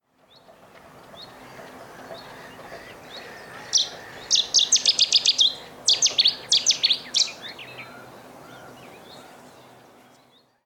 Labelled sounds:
Cetti's Warbler (Cettia cetti)
- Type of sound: song
- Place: Middleton Lakes RSPB, Warwickshire, England, United Kingdom
- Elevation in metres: 60
- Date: 2015-05-13 14:25
- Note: Bird was rather close by and showed off pretty well. One of the ca 5 singing males in the reserve. Recording modified slightly: some high-pass filtering